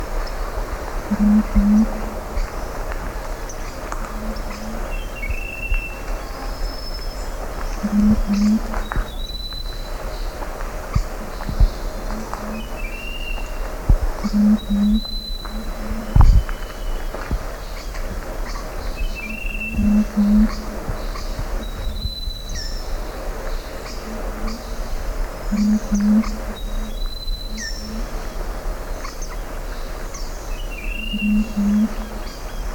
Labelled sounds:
Dark-backed Imperial Pigeon (Ducula lacernulata)
- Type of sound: song
- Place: Flores, Ruteng, Indonesia
- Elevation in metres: 1350
- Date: 1997-08-12